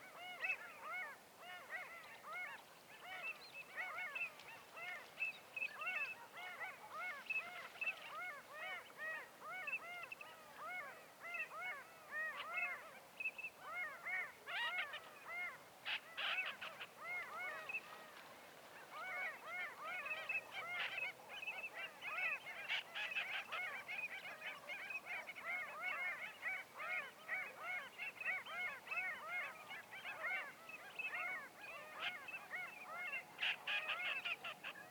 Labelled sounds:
White-backed Stilt (Himantopus melanurus)
- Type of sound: call